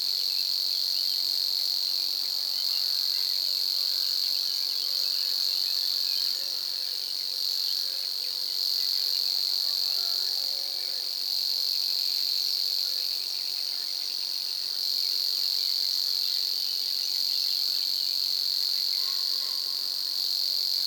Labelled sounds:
Savi's Warbler (Locustella luscinioides)